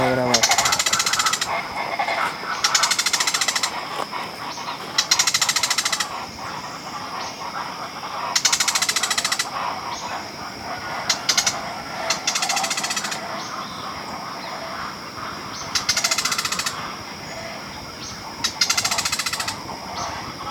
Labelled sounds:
Niceforo's Wren (Thryophilus nicefori)
- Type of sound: call
- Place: Floridablanca, Santander, Colombia
- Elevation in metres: 1300
- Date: 2021-12-01 07:00